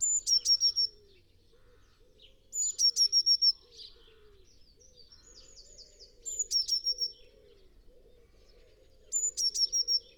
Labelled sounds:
Eurasian Blue Tit (Cyanistes caeruleus)
- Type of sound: call